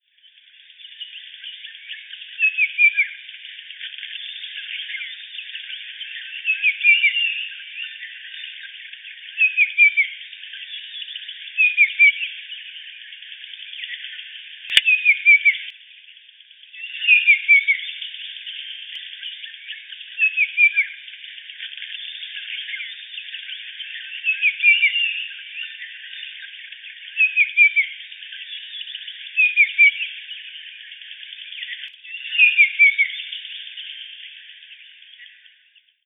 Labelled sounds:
Banded Bay Cuckoo (Cacomantis sonneratii)
- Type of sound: call
- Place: Aralam, Kannur, Kerala, India
- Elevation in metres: 60
- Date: 2014-03-12 09:30